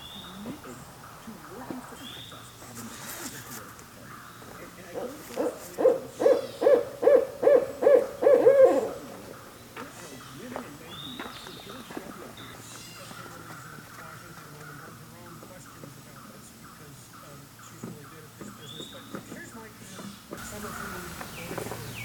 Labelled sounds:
Barred Owl (Strix varia)
- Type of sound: call